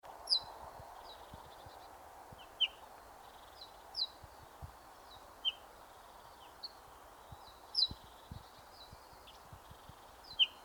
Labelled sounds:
Ortolan Bunting (Emberiza hortulana)
- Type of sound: call
- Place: Tuusula, Ristikytö, Finland
- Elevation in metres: 50
- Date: 2011-06-15